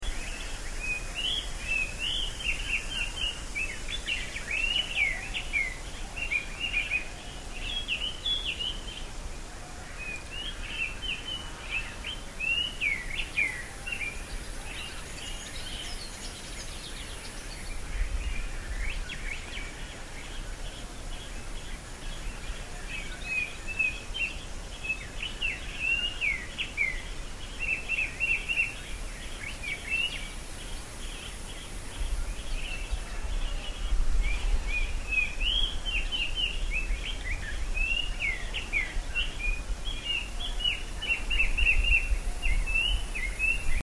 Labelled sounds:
Bearded Scrub Robin (Cercotrichas quadrivirgata)
- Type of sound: call
- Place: Emangusi (near Mpophomeni), North Uthungulu, KwaZulu-Natal, South Africa
- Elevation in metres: 80
- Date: 2016-01-12 06:30